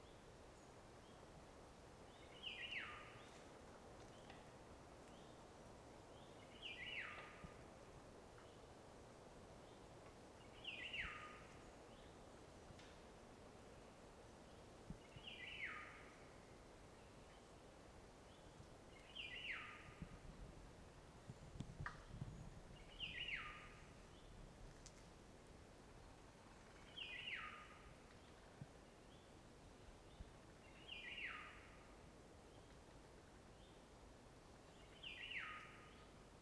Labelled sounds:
Eurasian Golden Oriole (Oriolus oriolus)
- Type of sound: song
- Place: Gmina Osieczna (near Osieczna), leszczyński, Wielkopolskie, Poland
- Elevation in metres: 100
- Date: 2021-07-20 19:30